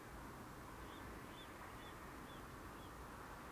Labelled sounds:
Water Rail (Rallus aquaticus)
- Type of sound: nocturnal flight call
- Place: Middelburg, Middelburg, Zeeland, Netherlands
- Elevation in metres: 0
- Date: 2020-05-08 0:15